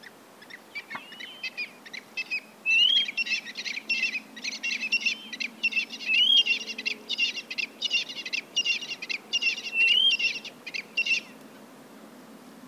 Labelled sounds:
Orange River Francolin (Scleroptila gutturalis)
- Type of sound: call
- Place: Klerksdorp, Southern DC, North West, South Africa
- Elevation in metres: 1500
- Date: 2018-05-17 08:00
- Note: Short, sloping grassland